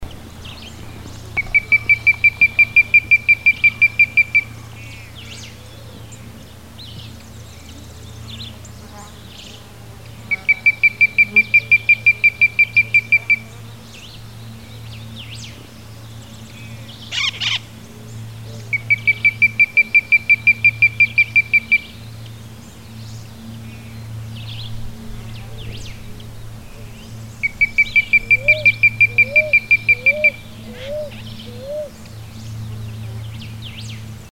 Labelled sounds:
Olive-crowned Crescentchest (Melanopareia maximiliani)
- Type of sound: song
- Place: Santiago del Estero: Destacamento Aybal, PN Copo, Argentina
- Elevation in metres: 160
- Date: 2021-11-12 07:28